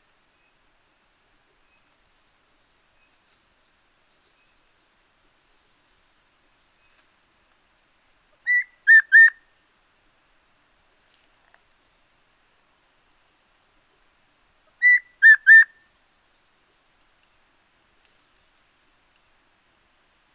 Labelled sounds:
Bay Antpitta (Grallaria capitalis)
- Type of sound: song